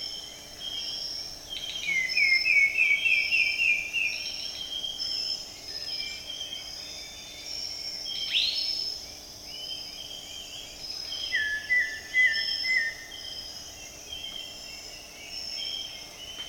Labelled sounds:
Lawrence's Thrush (Turdus lawrencii)